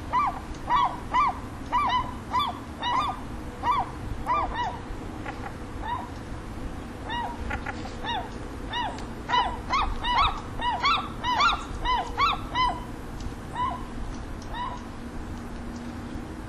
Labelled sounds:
Glaucous-winged Gull (Larus glaucescens)
- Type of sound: call